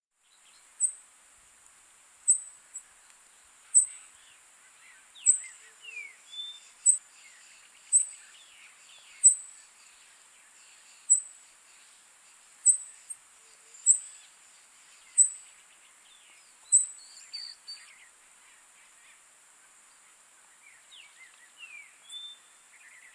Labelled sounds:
Buff-bridled Inca Finch (Incaspiza laeta)
- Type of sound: call
- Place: Balsas area, Amazonas, Peru
- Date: 2008-01-08 07:20
- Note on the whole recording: ID certainty 100%. (Archiv. tape 527 side A track 117 seq. A)